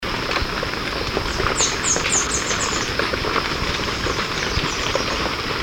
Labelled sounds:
Red-faced Spinetail (Cranioleuca erythrops)
- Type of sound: song
- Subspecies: erythrops
- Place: Guayas: 13.5 km N Salanguillo, Ecuador
- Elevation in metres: 620
- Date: 1992-07-19 09:18